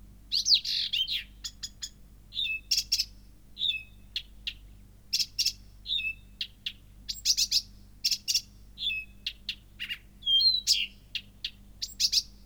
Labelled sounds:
Blyth's Reed Warbler (Acrocephalus dumetorum)